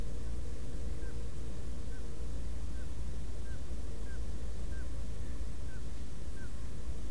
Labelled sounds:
Common Scoter (Melanitta nigra)
- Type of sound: flight call, nocturnal flight call
- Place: Bempton, East Riding of Yorkshire, England, United Kingdom
- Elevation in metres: 70
- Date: 2023-03-29 04:25